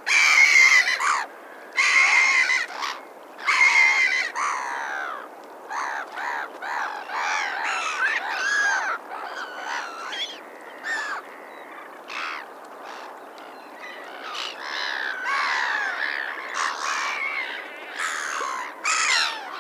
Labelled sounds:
Black-headed Gull (Chroicocephalus ridibundus)